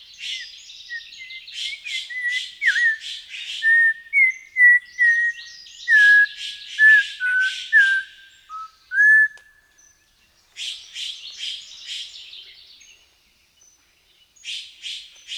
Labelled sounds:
Audubon's Oriole (Icterus graduacauda)
- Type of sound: song